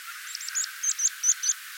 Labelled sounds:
Meadow Pipit (Anthus pratensis)
- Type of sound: call
- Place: Westbroek, De Bilt, Utrecht, Netherlands
- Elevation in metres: 0
- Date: 2019-04-04 14:21